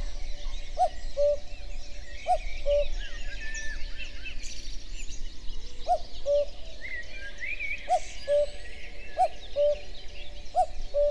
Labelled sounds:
Common Cuckoo (Cuculus canorus)
- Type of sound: song